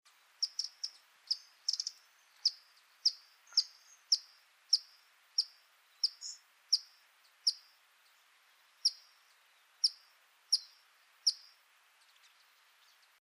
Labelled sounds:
Rivoli's Hummingbird (Eugenes fulgens)
- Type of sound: call
- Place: Portal, Arizona, United States
- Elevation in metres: 1400
- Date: 2013-04-13 06:58